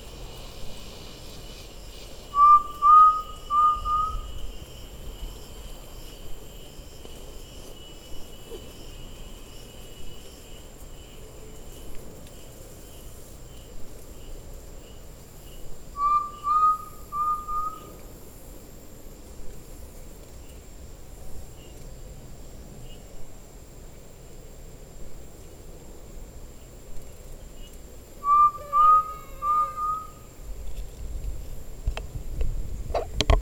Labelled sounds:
Undulated Tinamou (Crypturellus undulatus)
- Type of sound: song